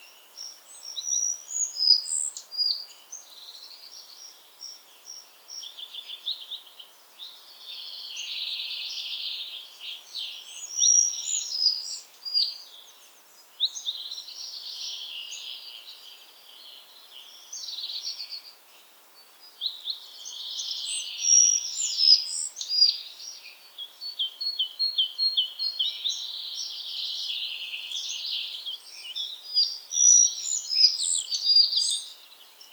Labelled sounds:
Collared Flycatcher (Ficedula albicollis)
- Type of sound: song